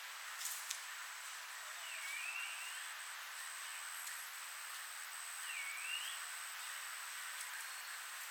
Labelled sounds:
Clay-colored Thrush (Turdus grayi)
- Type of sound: call
- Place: Universidad del Sinú, Montería, Córdoba, Colombia
- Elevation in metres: 20
- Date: 2016-05-06 18:15
- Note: University campus. Recording edited for clarity